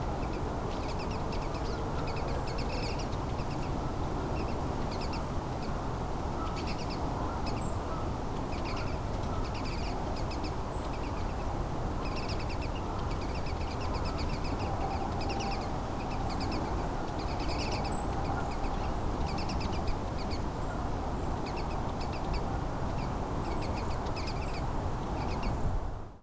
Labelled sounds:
Pine Siskin (Spinus pinus)
- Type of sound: call